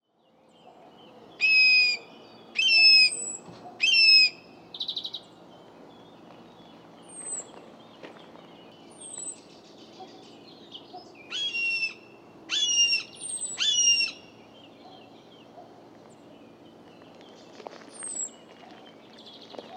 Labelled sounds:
Common Buzzard (Buteo buteo)
- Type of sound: alarm call, call
- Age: juvenile
- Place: Enseada de Espiñeiro, Arousa, Pontevedra, Galicia, Spain
- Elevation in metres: 0
- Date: 2023-07-23 10:00
- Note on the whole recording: Juvenil perched on a roof . The same than XC826457